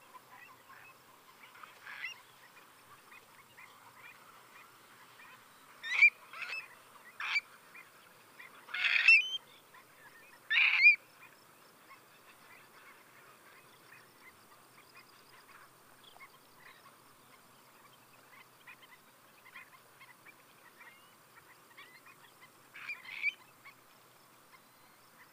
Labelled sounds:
Long-billed Curlew (Numenius americanus)
- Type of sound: flight call